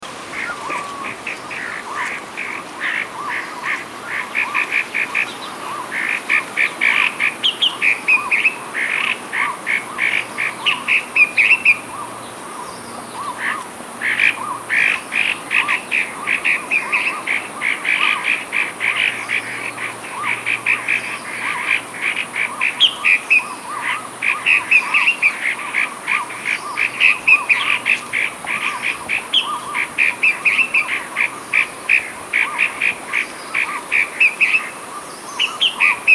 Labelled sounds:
Flavescent Bulbul (Pycnonotus flavescens)
- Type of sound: call
- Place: Doi Inthanon National Park, North Western Thailand, Thailand
- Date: 1998-12-24
- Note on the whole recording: grating calls